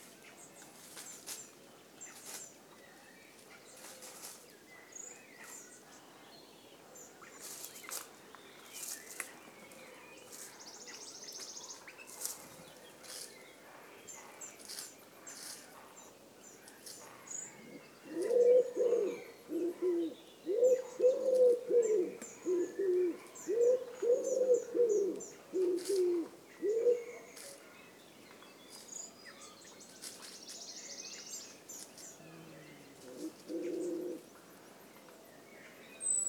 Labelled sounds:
Common Wood Pigeon (Columba palumbus)
- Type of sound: song